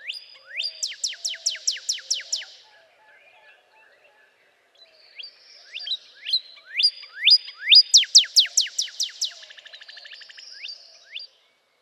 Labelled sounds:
Northern Cardinal (Cardinalis cardinalis)
- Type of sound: song